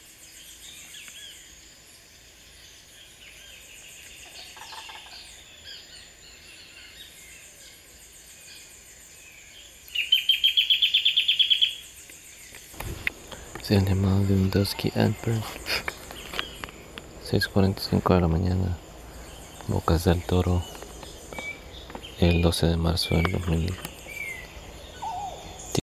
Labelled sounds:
Dusky Antbird (Cercomacroides tyrannina)
- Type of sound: song